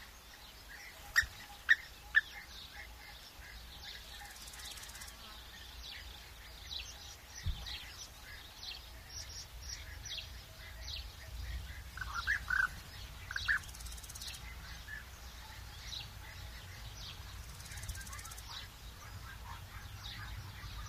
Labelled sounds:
European Bee-eater (Merops apiaster)